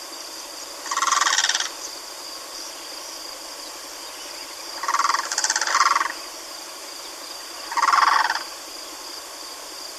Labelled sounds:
Blue Crane (Grus paradisea)
- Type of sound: call
- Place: Bedford, Eastern Cape, South Africa
- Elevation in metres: 650
- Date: 2015-01-31 09:38